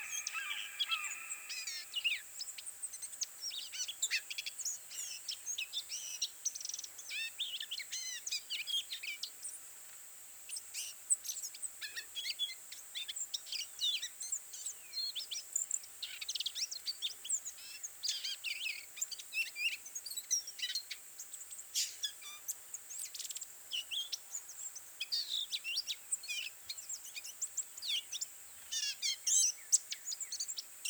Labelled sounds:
Blue-grey Gnatcatcher (Polioptila caerulea)